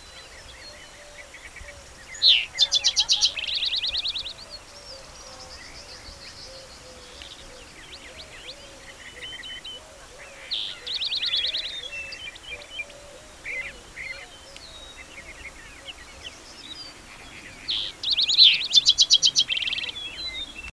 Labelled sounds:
Eastern Towhee (Pipilo erythrophthalmus)